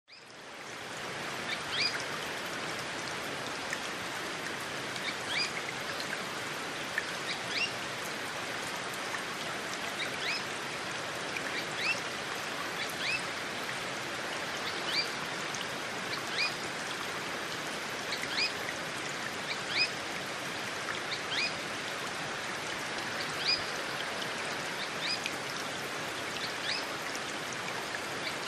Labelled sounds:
Azara's Spinetail (Synallaxis azarae)
- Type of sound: call
- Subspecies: media
- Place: Cascada Velo de Novia, Zamora, Zamora Chinchipe, Ecuador
- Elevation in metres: 1500
- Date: 2011-11-15 07:30